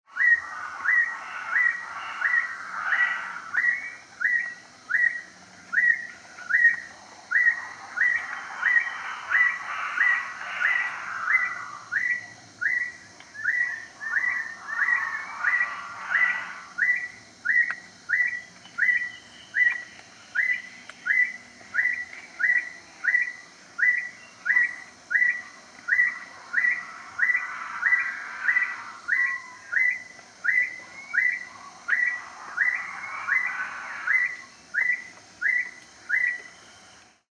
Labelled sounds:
Black Bushbird (Neoctantes niger)
- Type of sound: song
- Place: El Para, east of Archidona, Napo, Ecuador
- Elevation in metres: 750
- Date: 2011-01-24 10:15
- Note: From a female